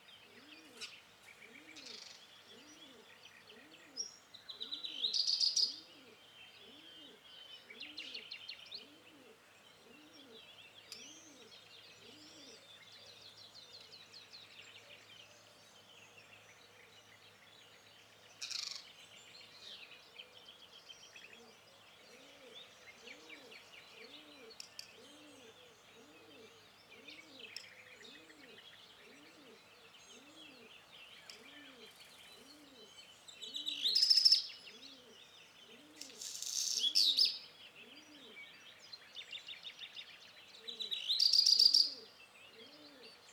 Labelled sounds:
Black Redstart (Phoenicurus ochruros)